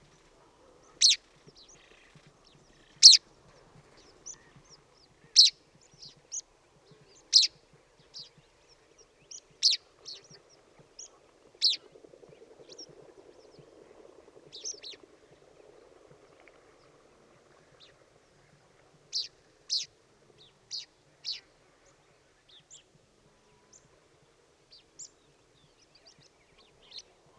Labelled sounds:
Richard's Pipit (Anthus richardi)
- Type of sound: flight call
- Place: Durgun, Khovd, Mongolia
- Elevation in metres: 1200
- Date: 2022-09-03 09:00